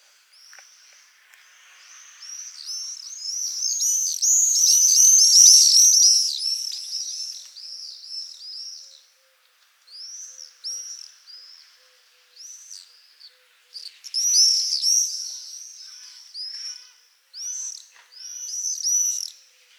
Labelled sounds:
Common Swift (Apus apus)
- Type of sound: flight call
- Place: Hyères, Var, Provence-Alpes-Côte d'Azur, France
- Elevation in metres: 60
- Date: 2017-06-21 07:00